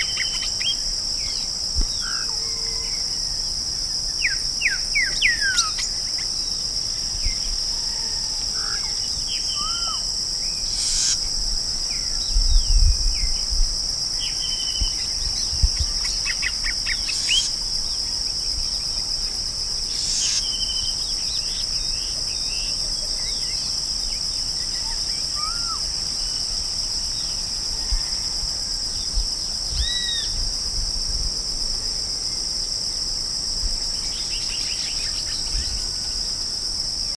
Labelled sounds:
Blue-grey Saltator (Saltator coerulescens)